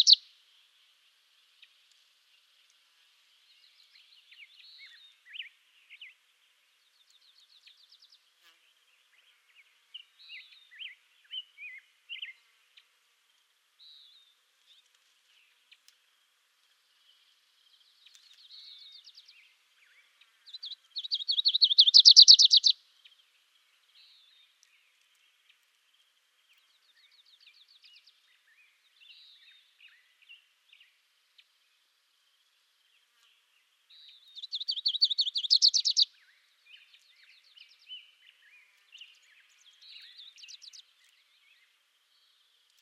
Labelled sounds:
Grace's Warbler (Setophaga graciae)
- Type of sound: song